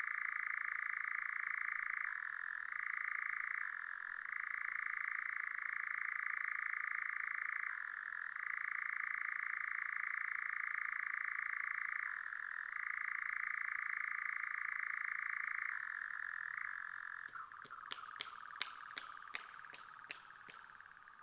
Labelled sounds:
European Nightjar (Caprimulgus europaeus)